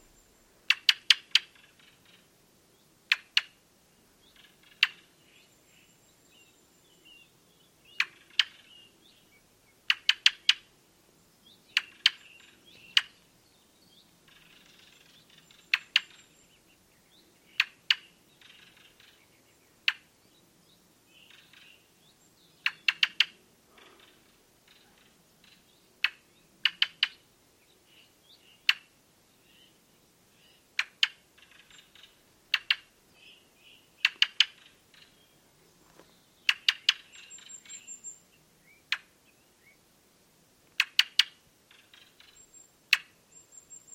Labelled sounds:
Ring Ouzel (Turdus torquatus)
- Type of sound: call
- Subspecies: alpestris
- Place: Saint-Pierre-de-Chartreuse, Isère, Auvergne-Rhône-Alpes, France
- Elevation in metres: 1700
- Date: 2015-05-24 11:00